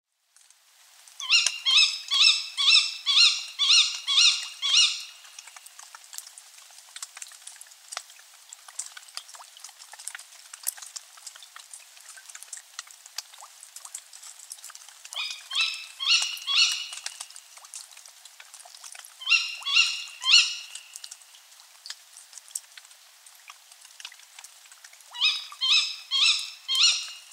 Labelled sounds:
Tawny Owl (Strix aluco)
- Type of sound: call
- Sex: female
- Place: Lümanda vald, Saaremaa, Estonia
- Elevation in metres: 0
- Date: 2017-10-05 20:46
- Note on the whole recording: Female in the rain. Recorded from webcam Beaver (Kobras), Lümanda vald, Saaremaa, Estonia